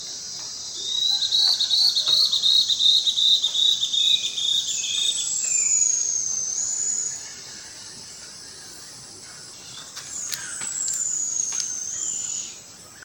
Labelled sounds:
Golden-crowned Spadebill (Platyrinchus coronatus)
- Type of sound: song
- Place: Pipeline Road, Soberania National Park, Panama
- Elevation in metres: 70
- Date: 2020-07-11 09:03
- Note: The first song here starts at the end of a Spotted Antbird's song. Recording was edited for length